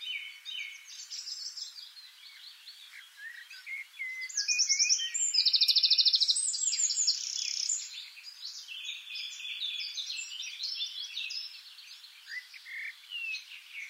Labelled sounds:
Eurasian Wren (Troglodytes troglodytes)
- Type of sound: song